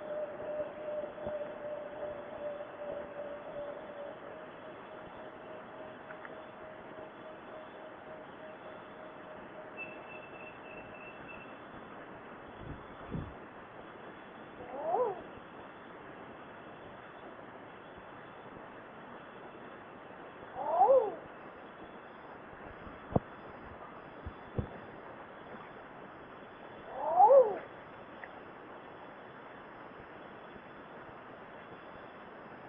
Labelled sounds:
Long-tailed Potoo (Nyctibius aethereus)
- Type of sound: song